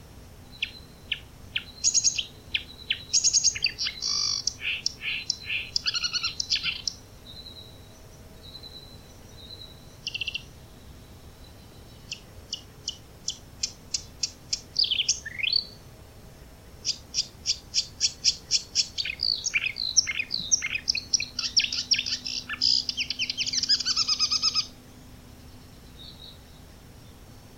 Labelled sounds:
Marsh Warbler (Acrocephalus palustris)
- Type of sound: song